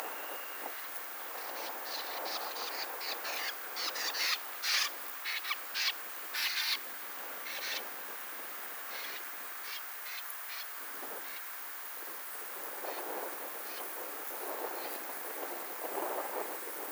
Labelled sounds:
Jack Snipe (Lymnocryptes minimus)
- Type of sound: flight call
- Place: Gif-sur-Yvette, Essonne, Île-de-France, France
- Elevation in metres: 70
- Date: 2020-03-01 19:00
- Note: Flock of Jack Snipes (some of the more diffuse calls) including a few Common Snipes taking off at dusk. Also see other related recordings